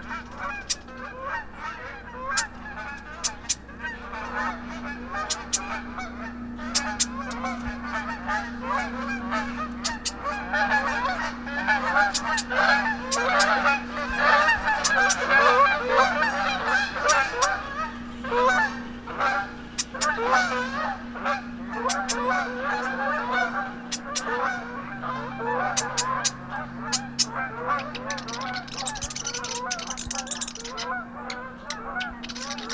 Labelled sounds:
Marsh Wren (Cistothorus palustris)
- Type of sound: juvenile male Recorded on a Marantz PMD661 recorder using a Sennheiser ME66 microphone. playback-used:no